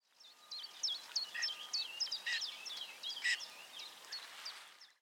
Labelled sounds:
Whiskered Tern (Chlidonias hybrida)
- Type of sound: flight call
- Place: Brière Natural Regional Park (near Saint-Nazaire), Loire-Atlantique, Pays de la Loire, France
- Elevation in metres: 10
- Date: 2021-06-28 09:30